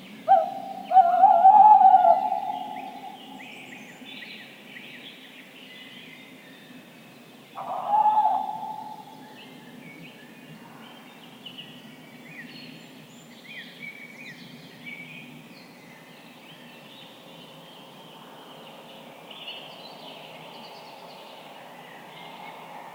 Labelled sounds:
Tawny Owl (Strix aluco)